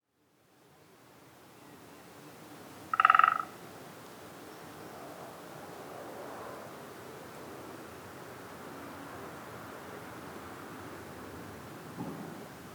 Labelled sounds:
Great Spotted Woodpecker (Dendrocopos major)
- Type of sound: drumming
- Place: Ribeira da Assêca - Ponte São Domingos, Tavira, Faro, Portugal
- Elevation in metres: 10
- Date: 2021-03-22 17:28